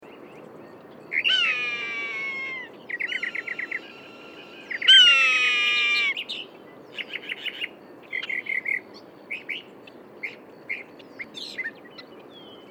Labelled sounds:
Swainson's Hawk (Buteo swainsoni)
- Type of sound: call
- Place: Davis Wetlands, Yolo County, CA, United States
- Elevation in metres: 0
- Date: 2017-05-09 08:30
- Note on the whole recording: While recording this SWHA calling, a pair of WEKI started mobbing the hawk; narration at end